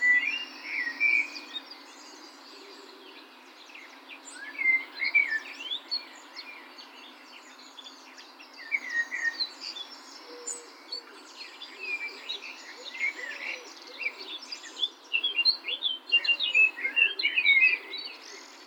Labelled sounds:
Common Blackbird (Turdus merula)